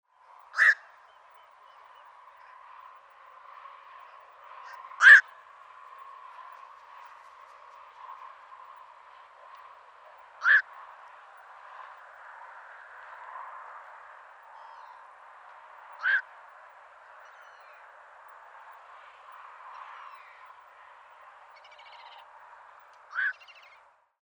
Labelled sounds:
Black-crowned Night Heron (Nycticorax nycticorax)
- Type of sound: nocturnal flight call
- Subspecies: nycticorax
- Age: adult
- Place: Gmina Cyców, łęczyński, Lubelskie, Poland
- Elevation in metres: 170
- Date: 2020-07-28 21:00
- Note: One from 25 bird flock